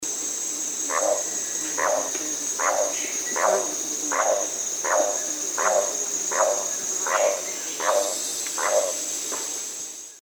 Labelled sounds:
Golden-collared Toucanet (Selenidera reinwardtii)
- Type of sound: song
- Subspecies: langsdorffii
- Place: Humaitá, AM. Sítio Boa Fé, Brazil
- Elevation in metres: 80
- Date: 2003-03-31